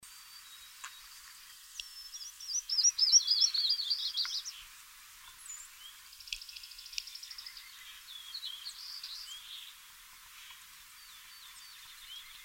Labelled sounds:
Yellow-throated Warbler (Setophaga dominica)
- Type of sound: song
- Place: Sally Brown Nature Preserve, Garrard County, Kentucky, United States
- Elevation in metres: 280
- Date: 2015-04-11 08:00